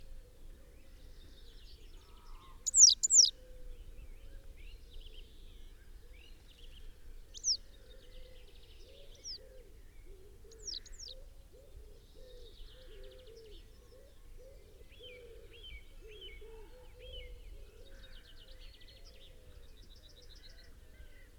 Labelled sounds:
Western Yellow Wagtail (Motacilla flava)
- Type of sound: call
- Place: Ryedale District (near Helperthorpe), North Yorkshire, England, United Kingdom
- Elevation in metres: 80
- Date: 2013-06-09 05:30